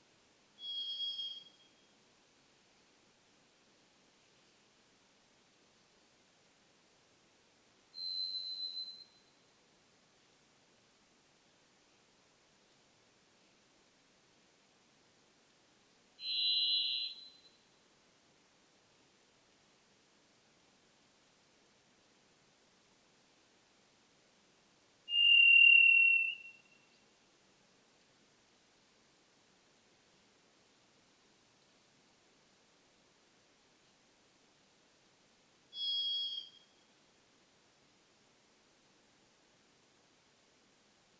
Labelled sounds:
Varied Thrush (Ixoreus naevius)
- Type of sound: song